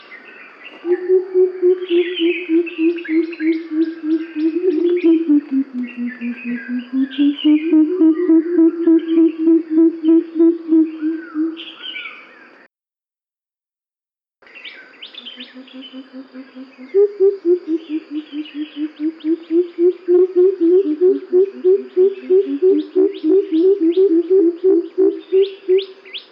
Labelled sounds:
Greater Coucal (Centropus sinensis)
- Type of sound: duet
- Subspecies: sinensis
- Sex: female, male
- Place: Pak Sha O, Sai Kung District, New Territories, Hong Kong, China
- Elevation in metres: 70
- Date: 2020-04-26 07:00
- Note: Edge of evergreen broadleaf secondary forest. 12dB LP 2kHz